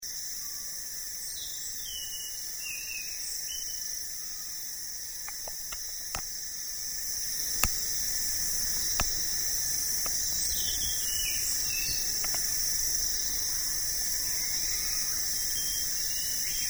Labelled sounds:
Red-and-black Thrush (Geokichla mendeni)
- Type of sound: song
- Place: north of Kawalu, Peleng (site 1), Indonesia
- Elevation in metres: 50
- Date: 2011-06-25 17:00
- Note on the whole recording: Possibly a different bird to XC95075 and giving a different, more complicated slightly longer (but varied) song. This species is not uncommon on Peleng in suitable habitat